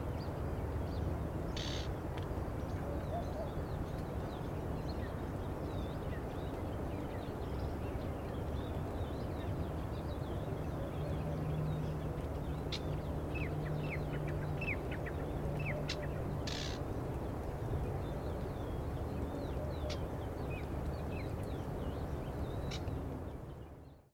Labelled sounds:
Marsh Warbler (Acrocephalus palustris)
- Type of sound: call